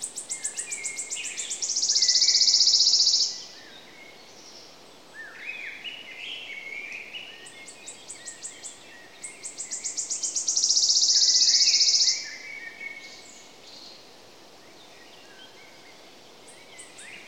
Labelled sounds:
Wood Warbler (Phylloscopus sibilatrix)
- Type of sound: song